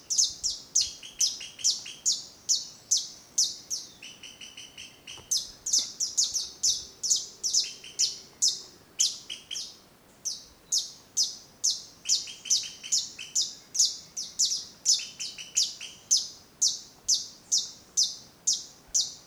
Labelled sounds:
Brown Violetear (Colibri delphinae)
- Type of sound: song